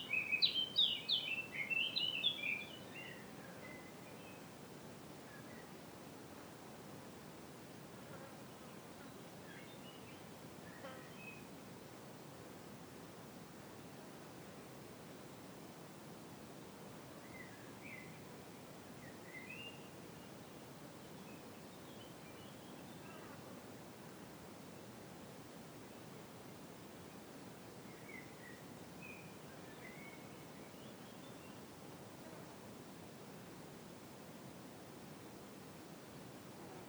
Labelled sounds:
Eurasian Blackcap (Sylvia atricapilla)